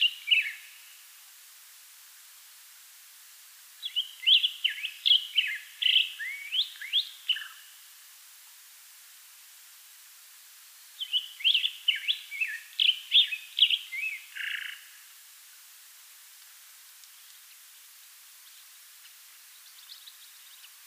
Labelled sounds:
Black-headed Grosbeak (Pheucticus melanocephalus)
- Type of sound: song